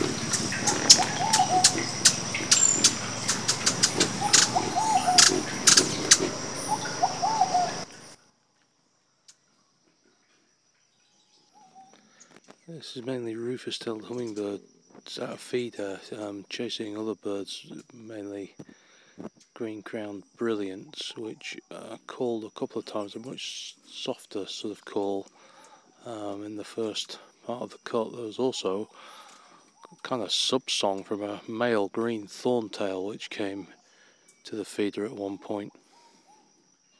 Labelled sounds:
Rufous-tailed Hummingbird (Amazilia tzacatl)
- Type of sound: call